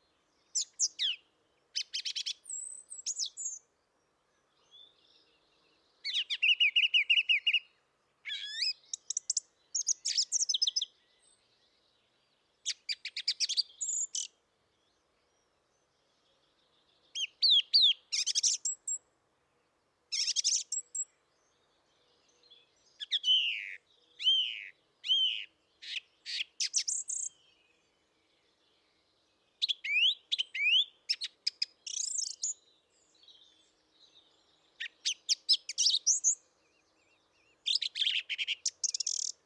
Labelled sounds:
Song Thrush (Turdus philomelos)